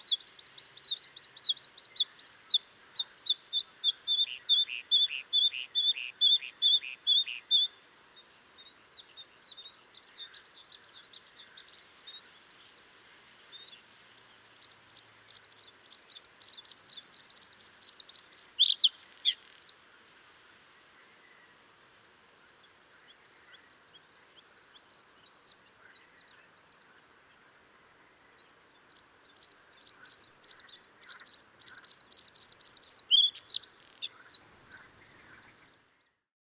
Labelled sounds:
Bluethroat (Luscinia svecica)
- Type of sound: song